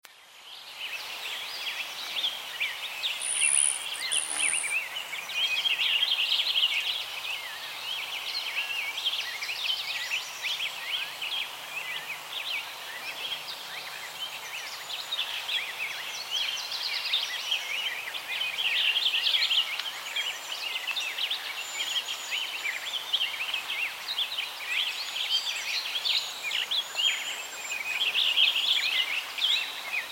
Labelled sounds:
Rufous Hummingbird (Selasphorus rufus)
- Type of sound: call
- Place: Sand Ricer Delta Park, Troutdale, Multnomah County, Oregon, United States
- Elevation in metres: 10
- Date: 2018-05-17 11:54